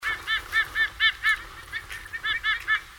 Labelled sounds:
White-bellied Sea Eagle (Haliaeetus leucogaster)
- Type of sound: flight call
- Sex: male
- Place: Nr BITS Pilani, Goa Campus, Sancoale, South Goa., India
- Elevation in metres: 70
- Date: 2015-12-03 11:00